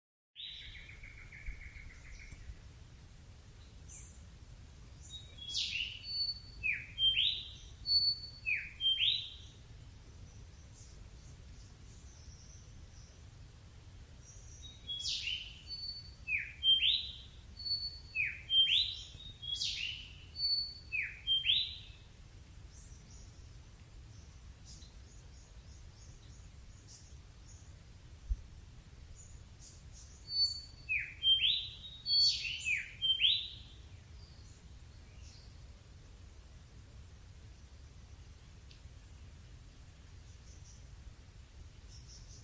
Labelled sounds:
Pilotbird (Pycnoptilus floccosus)
- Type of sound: song
- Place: Blackheath, Blue Mountains City Council, New South Wales, Australia
- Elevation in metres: 950
- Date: 2019-02-03 08:00